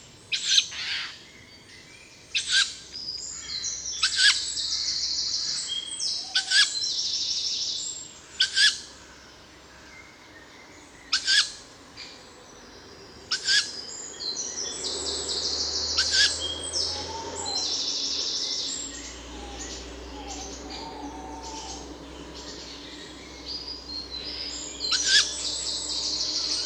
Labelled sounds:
Tawny Owl (Strix aluco)
- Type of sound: begging call
- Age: juvenile
- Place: Saint-Forget, Yvelines, Île-de-France, France
- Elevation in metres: 100
- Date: 2018-06-10 06:00